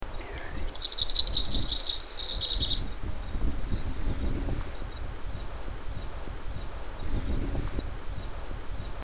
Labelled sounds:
Greater Yellow Finch (Sicalis auriventris)
- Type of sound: flight call, song
- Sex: male
- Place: Cerro Curamalal (Serranías de Ventania), Pdo. Saavedra, Pcia. Buenos Aires, Argentina
- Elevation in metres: 950
- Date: 2015-11-30 10:00
- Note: Sicalis holmbergi: Fig3Ab BLL 483-01. Song in flight display. Lopez-Lanus (2017) A new species of Yellow-Finch (Thraupidae: Sicalis) from